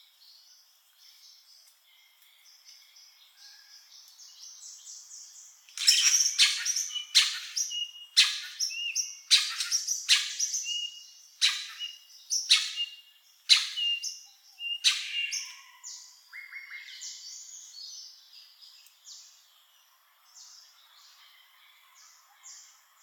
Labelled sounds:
Tooth-billed Bowerbird (Scenopoeetes dentirostris)